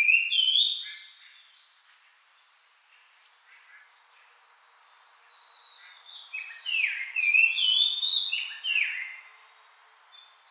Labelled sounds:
Nava's Wren (Hylorchilus navai)
- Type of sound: song